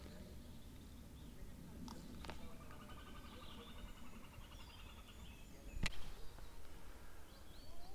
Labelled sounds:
Little Grebe (Tachybaptus ruficollis)
- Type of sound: call
- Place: Val d'Aran, Lleida, Catalunya, Spain
- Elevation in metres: 1600
- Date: 2019-04-14 12:00